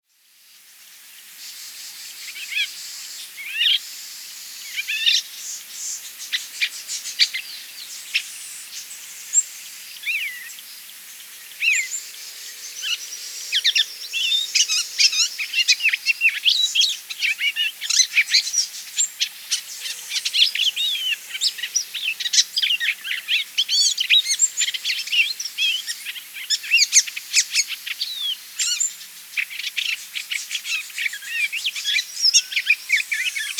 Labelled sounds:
Icterine Warbler (Hippolais icterina)
- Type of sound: song
- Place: Vaalkop Dam, Bird Sanctuary section, North West, South Africa
- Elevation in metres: 1000
- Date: 2016-12-24 10:00
- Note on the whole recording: Singing a little hesitantly at first, but then breaking into a stronger rhythm